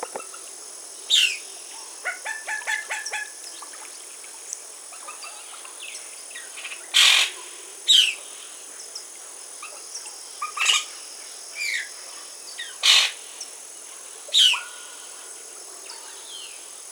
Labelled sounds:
Yellow-rumped Cacique (Cacicus cela)
- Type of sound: song
- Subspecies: cela
- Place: Sani Lodge, Sucumbíos, Ecuador
- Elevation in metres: 240
- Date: 2019-06-03 16:00